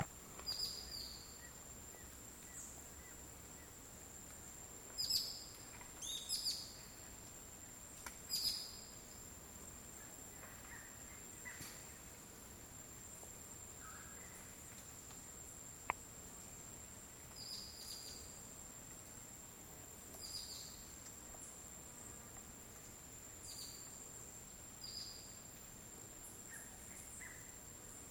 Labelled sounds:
Red-billed Pied Tanager (Lamprospiza melanoleuca)
- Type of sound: call
- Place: Brownsberg Natuurpark, Brokopondo, Suriname
- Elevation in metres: 480
- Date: 2012-11-30 10:18
- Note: Distance to mic. 25m. Calls from two or more in flock of five birds high in tall trees